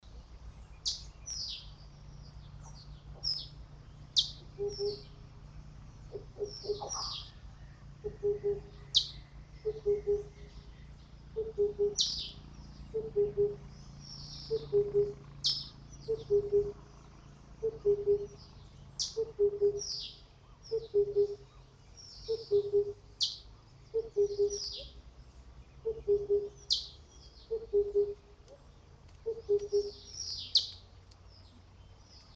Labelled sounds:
Himalayan Cuckoo (Cuculus saturatus)
- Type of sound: song
- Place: Tikjuk, West Sikkim, Sikkim, India
- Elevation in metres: 2000
- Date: 2015-05-05 08:00
- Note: The Treecreepers were calling in the foreground